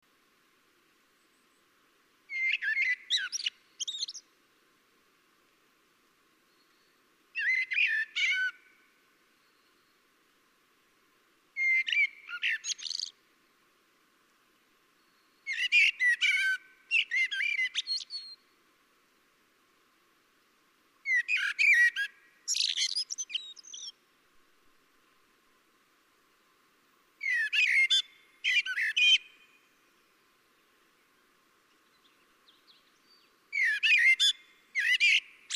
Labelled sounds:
Common Blackbird (Turdus merula)
- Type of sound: song
- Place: Tivedens National Park, Västergötland, Sweden
- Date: 2008-03-30